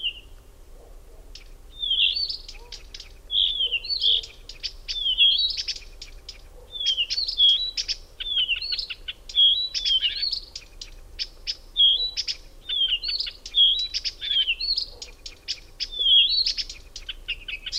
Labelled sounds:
Blyth's Reed Warbler (Acrocephalus dumetorum)